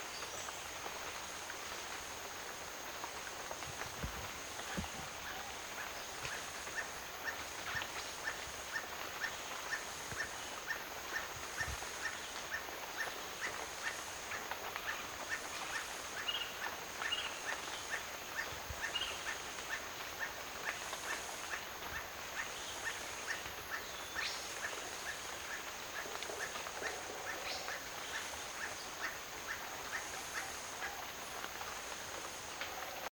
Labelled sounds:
Emerald Toucanet (Aulacorhynchus prasinus)
- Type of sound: song